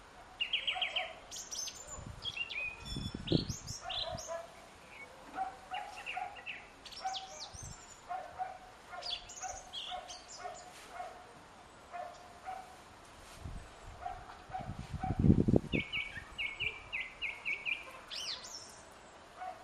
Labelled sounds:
Song Thrush (Turdus philomelos)
- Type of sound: song